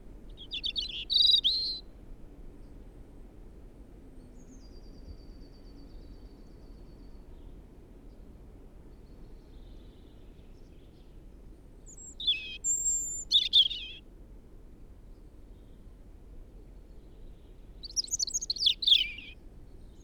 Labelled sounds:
European Robin (Erithacus rubecula)
- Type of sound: song